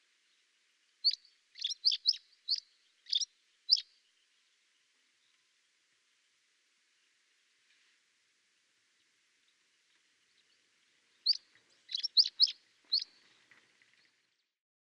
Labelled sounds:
Grey-hooded Sierra Finch (Phrygilus gayi)
- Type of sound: song